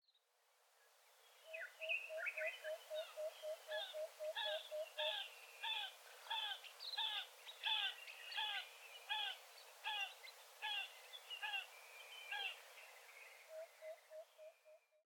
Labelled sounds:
Acacia Pied Barbet (Tricholaema leucomelas)
- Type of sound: call
- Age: adult, uncertain
- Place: JB Marks Local Municipality (near Buffelsvallei), Southern DC, North West, South Africa
- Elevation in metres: 1500
- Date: 2021-09-29 05:30
- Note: Call in an area of low rock-covered hills. There is the normal "whoop, whoop" call, but then another sickly sounding call compared to sound the bird normally makes. Possibly juvenile?